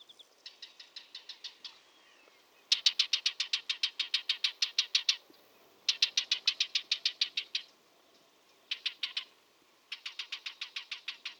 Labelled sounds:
Barred Warbler (Curruca nisoria)